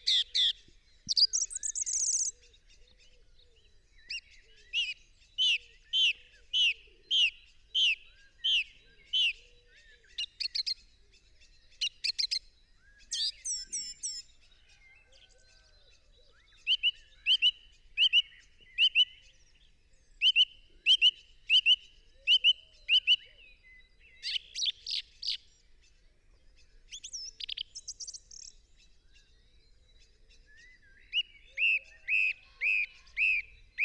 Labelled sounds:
Song Thrush (Turdus philomelos)
- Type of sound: song